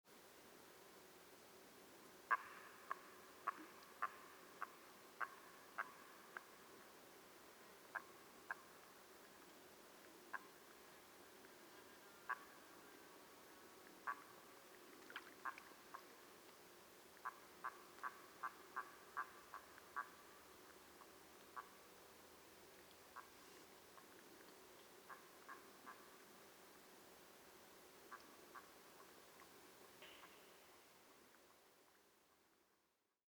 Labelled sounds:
Red-throated Loon (Gavia stellata)
- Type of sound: flight call
- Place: Tivedens National Park, Västergötland, Sweden
- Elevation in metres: 170
- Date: 2014-07-20 21:51